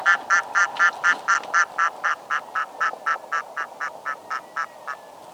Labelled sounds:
Red-throated Loon (Gavia stellata)
- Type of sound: flight call
- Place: Eastern Region, Iceland
- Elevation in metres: 10
- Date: 2018-08-02 20:00